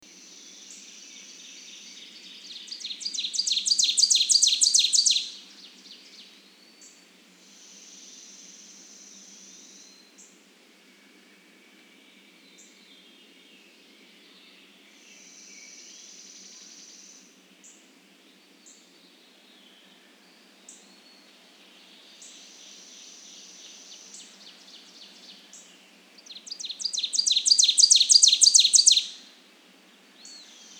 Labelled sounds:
Ovenbird (Seiurus aurocapilla)
- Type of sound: song
- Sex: male
- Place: Lowden-Miller State Forest, Ogle County, Illinois, United States
- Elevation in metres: 240
- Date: 2018-06-16 05:31